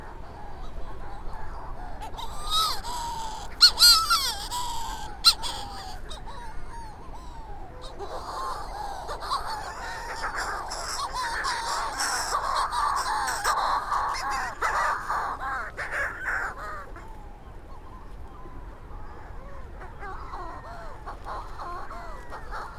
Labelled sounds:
Manx Shearwater (Puffinus puffinus)
- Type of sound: call, flight call
- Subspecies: puffinus
- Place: Marloes and St. Brides, Pembrokeshire, Wales, United Kingdom
- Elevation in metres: 20
- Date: 2016-05-17 23:31
- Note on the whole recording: Manx shearwater calls ... not filtered ... parabolic ... wind and rain